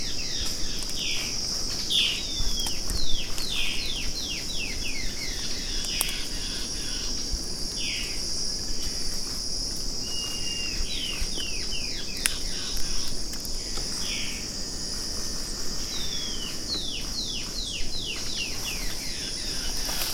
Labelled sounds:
White-breasted Antbird (Rhegmatorhina hoffmannsi)
- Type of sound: call, song
- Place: Tabajara, Machadinho d'Oeste, Rondônia, Brazil
- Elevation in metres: 80
- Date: 2017-07-15 14:00
- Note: Songs and calls from several birds after playback, in fairly open understorey of terra firme forest